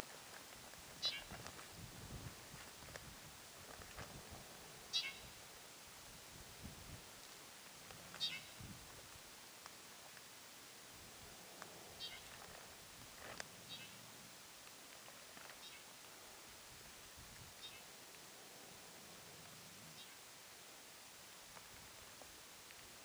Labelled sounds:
Trumpeter Finch (Bucanetes githagineus)
- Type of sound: call, flight call, nocturnal flight call
- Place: Wadi Rum Village, Quairah District, Aqaba Governorate, Jordan
- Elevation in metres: 1100
- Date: 2023-03-30 05:30